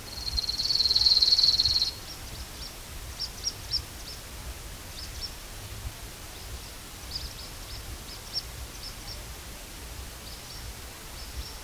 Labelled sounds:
Cirl Bunting (Emberiza cirlus)
- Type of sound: song